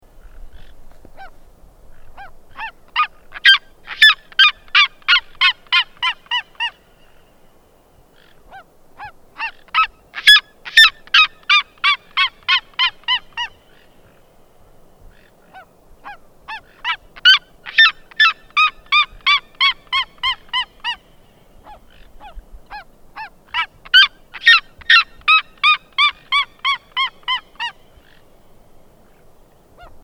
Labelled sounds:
Red-legged Seriema (Cariama cristata)
- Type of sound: song
- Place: Três Lagoas, Mato Grosso do Sul, Brazil
- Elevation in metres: 320
- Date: 2012-08-13 06:30
- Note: FNJV 29414 - Casa da Floresta